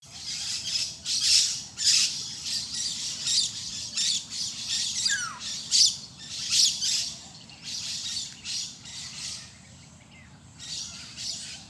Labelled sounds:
Varied Lorikeet (Psitteuteles versicolor)
- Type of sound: call
- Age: adult
- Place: Buddhist Temple, Berrimah, City of Darwin, Northern Territory, Australia
- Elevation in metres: 30
- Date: 2023-01-14 07:10
- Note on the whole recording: vocalisations of small flock in tree, flying off and returning to same tree